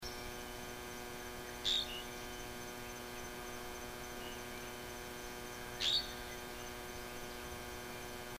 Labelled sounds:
Blossom-headed Parakeet (Psittacula roseata)
- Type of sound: flight call
- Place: Sorng Rokavorn Community Forest, Oddar Meanchey Province, Cambodia
- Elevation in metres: 60
- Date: 2010-11-23 09:00